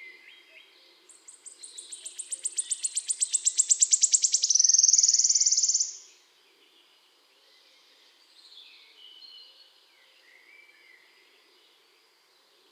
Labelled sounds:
Wood Warbler (Phylloscopus sibilatrix)
- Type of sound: song